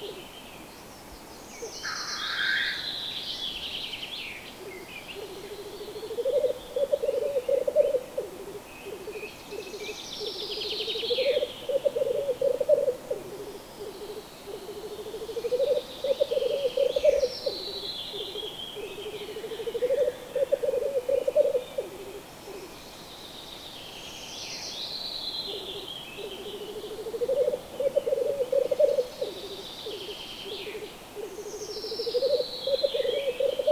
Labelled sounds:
Black Grouse (Lyrurus tetrix)
- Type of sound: song